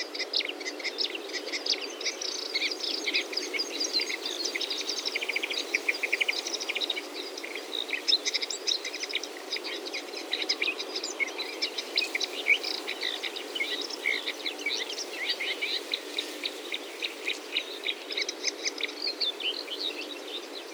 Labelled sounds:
Marsh Warbler (Acrocephalus palustris)